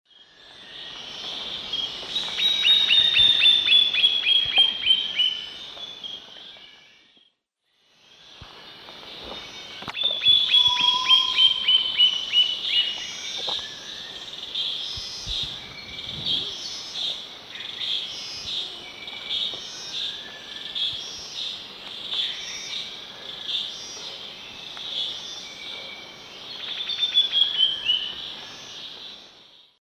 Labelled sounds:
Black-tailed Leaftosser (Sclerurus caudacutus)
- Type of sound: song
- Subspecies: brunneus
- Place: Sucumbíos: 'Sacha Pacha Lodge', Ecuador
- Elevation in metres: 200